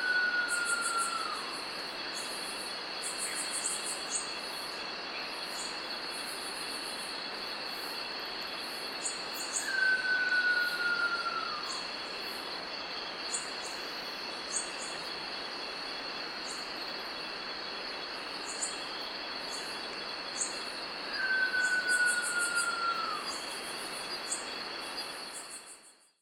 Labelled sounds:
Javan Frogmouth (Batrachostomus javensis)
- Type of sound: song